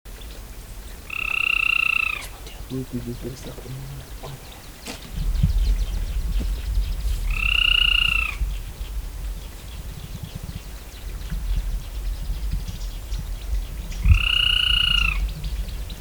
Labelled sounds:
Pale-bellied Tapaculo (Scytalopus griseicollis)
- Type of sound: call
- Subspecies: griseicollis
- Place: Puerta de rayo, Ventorrillo, vereda El páramo, Subachoque, Cundinamarca, Colombia
- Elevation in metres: 3000
- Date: 2019-05-04 17:25